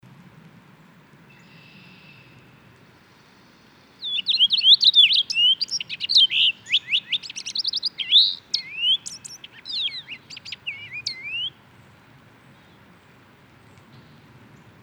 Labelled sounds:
Purple Finch (Haemorhous purpureus)
- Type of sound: song
- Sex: male
- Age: adult
- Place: Cow Path Lane, Hollis, Hillsborough County, New Hampshire, United States
- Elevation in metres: 90
- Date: 2021-04-17 08:30
- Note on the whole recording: Long Song